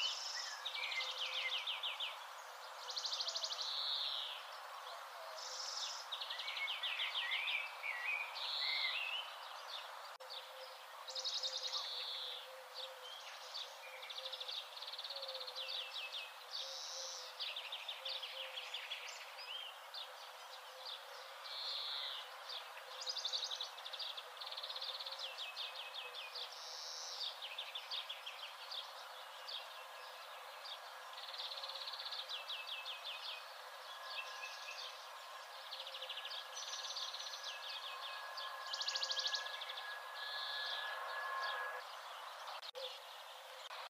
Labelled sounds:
Western Bonelli's Warbler (Phylloscopus bonelli)